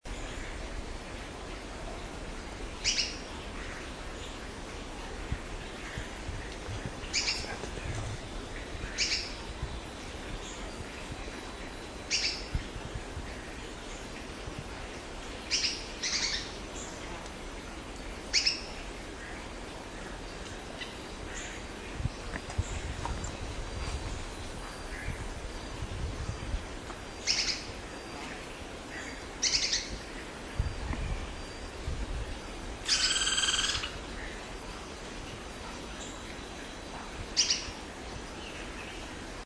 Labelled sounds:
White-throated Spadebill (Platyrinchus mystaceus)
- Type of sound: call
- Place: Itatiaia National Park - Simon Hotel, Brazil
- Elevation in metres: 500
- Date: 2007-03-07 07:00